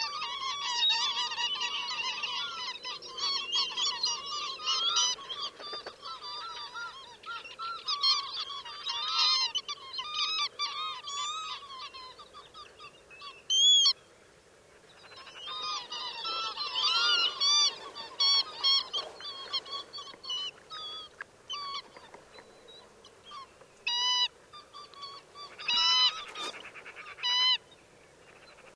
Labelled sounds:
Northern Lapwing (Vanellus vanellus)